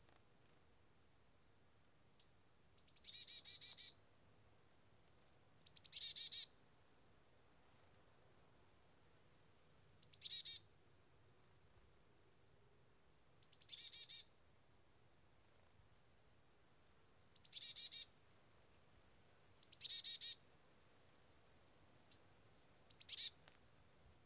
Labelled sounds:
Carolina Chickadee (Poecile carolinensis)